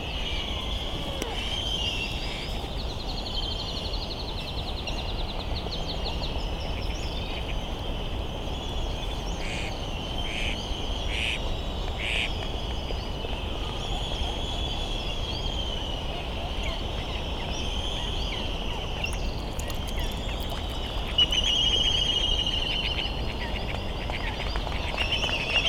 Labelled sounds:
Laysan Duck (Anas laysanensis)
- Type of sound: call